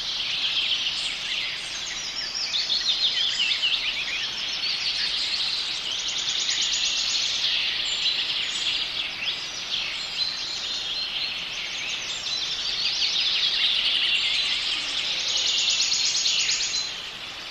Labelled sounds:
Wood Warbler (Phylloscopus sibilatrix)